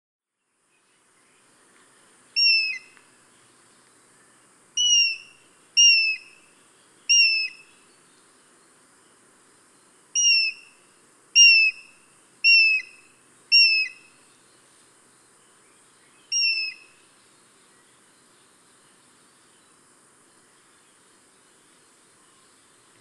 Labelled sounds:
African Grey Hornbill (Lophoceros nasutus)
- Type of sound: call
- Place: Popa Falls, Namibia
- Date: 2016-11-17 18:00